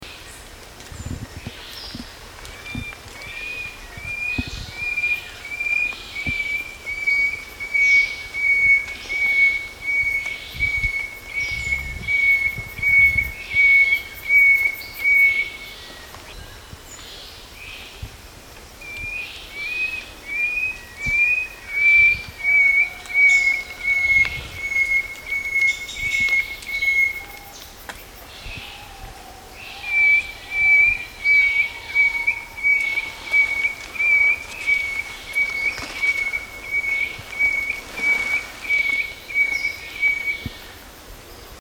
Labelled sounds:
Rondonia Bushbird (Clytoctantes atrogularis)
- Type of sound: song
- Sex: male
- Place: Jaci-Paraná, Porto Velho, Rondônia, Brazil
- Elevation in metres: 120
- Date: 2018-07-27 08:00